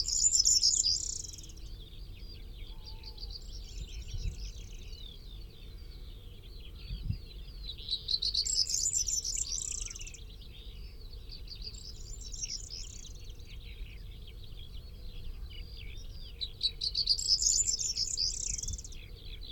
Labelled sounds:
Corn Bunting (Emberiza calandra)
- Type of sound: song